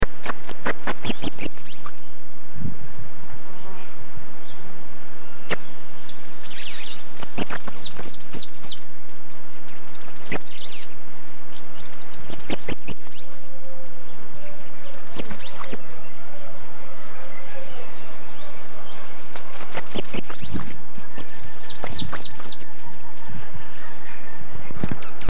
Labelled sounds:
Bananaquit (Coereba flaveola)
- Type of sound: song
- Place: Reserva Ecológica de Guapiaçu, RJ, Brazil
- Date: 2007-06-04 14:24